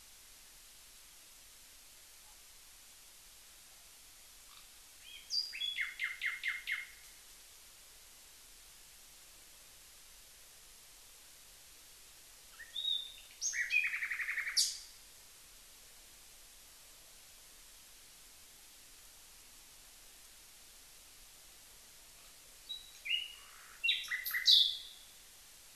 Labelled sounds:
Common Nightingale (Luscinia megarhynchos)
- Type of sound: song